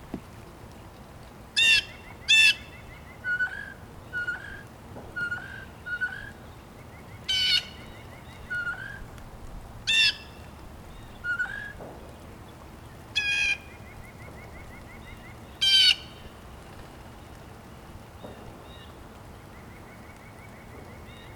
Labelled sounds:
Blue Jay (Cyanocitta cristata)
- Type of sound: call